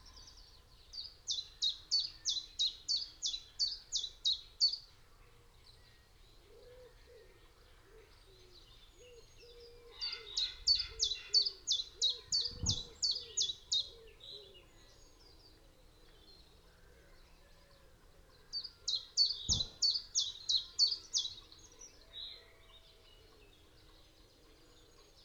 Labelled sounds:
Common Chiffchaff (Phylloscopus collybita)
- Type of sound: song